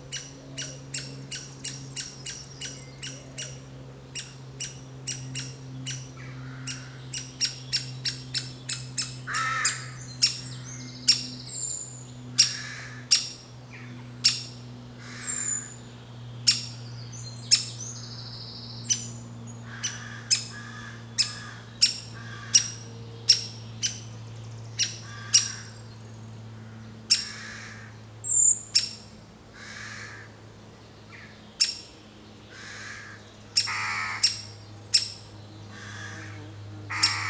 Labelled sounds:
Great Spotted Woodpecker (Dendrocopos major)